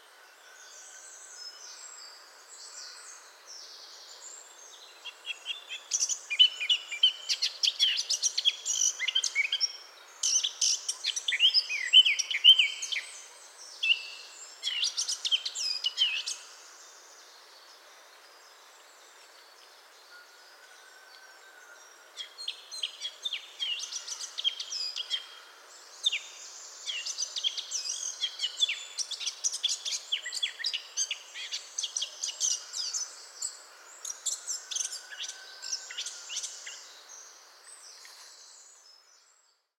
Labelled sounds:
Eurasian Blackcap (Sylvia atricapilla)
- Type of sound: song